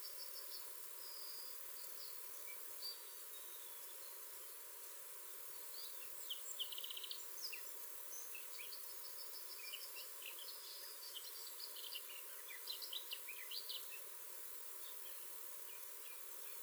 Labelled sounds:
Eurasian Blackcap (Sylvia atricapilla)
- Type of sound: song